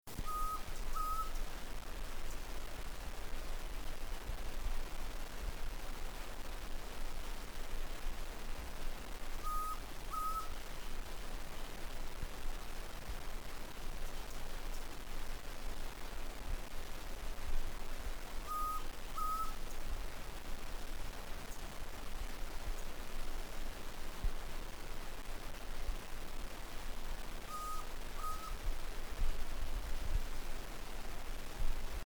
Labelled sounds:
White-throated Antpitta (Grallaria albigula)
- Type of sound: song
- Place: Cock-of-the-Rock Lodge, San Pedro, Pilcopata Road, Dpto. Cusco, Peru
- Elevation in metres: 1550
- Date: 2003-08-28